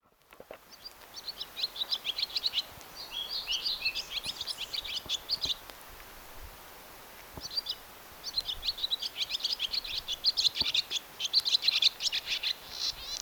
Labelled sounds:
Barn Swallow (Hirundo rustica)
- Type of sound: song
- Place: Kolsätt, Jollars, Sweden
- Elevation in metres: 360
- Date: 2022-05-20 17:30